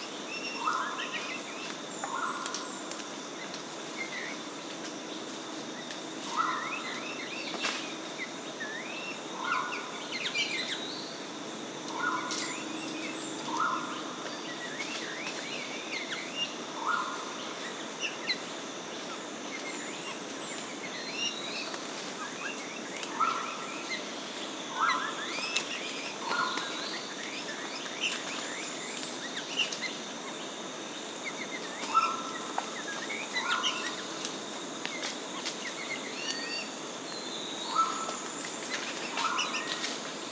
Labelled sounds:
White-cheeked Laughingthrush (Pterorhinus vassali)
- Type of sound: call